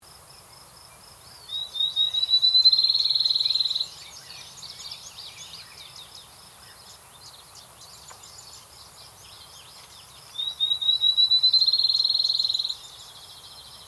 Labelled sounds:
Field Sparrow (Spizella pusilla)
- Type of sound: song
- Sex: male
- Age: adult
- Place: Tama (near Burlington), Des Moines, Iowa, United States
- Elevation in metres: 220
- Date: 2023-07-24 08:00
- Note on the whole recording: about 5m away in hedgerow on edge of tall grass prairie